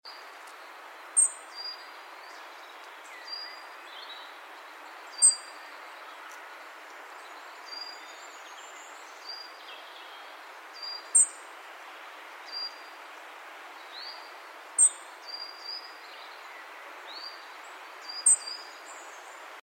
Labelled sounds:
European Robin (Erithacus rubecula)
- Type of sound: call
- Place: Mundford, Norfolk, United Kingdom
- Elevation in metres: 200
- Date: 2010-04-05 08:30
- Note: female contact/begging call